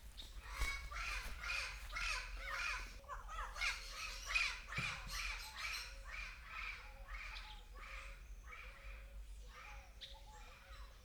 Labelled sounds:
Turquoise-fronted Amazon (Amazona aestiva)
- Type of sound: song
- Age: adult
- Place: Porto Franco, Maranhão Ecopousada Brasil, Brazil
- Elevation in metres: 280
- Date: 2022-12-07 9:40
- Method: in the hand